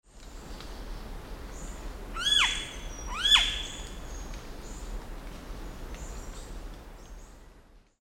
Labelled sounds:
Princess Stephanie's Astrapia (Astrapia stephaniae)
- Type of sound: call
- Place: Maruba River, Southern Highlands Province, Papua New Guinea
- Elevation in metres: 2100
- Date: 2008-04-08 9:15